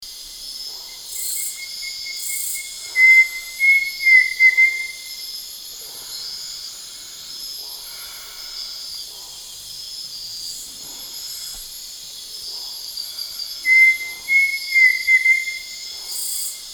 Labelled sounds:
Pavonine Cuckoo (Dromococcyx pavoninus)
- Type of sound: night song, song
- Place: Bella Flor, Nicolas Suarez, Pando Department, Bolivia
- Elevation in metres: 220
- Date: 2019-08-30 01:00